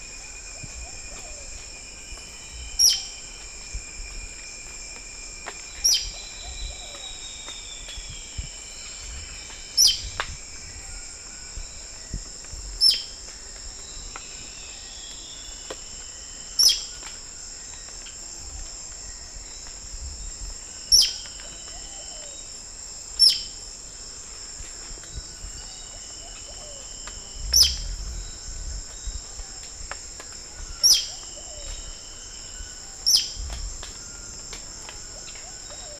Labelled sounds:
Dot-winged Antwren (Microrhopias quixensis)
- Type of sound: call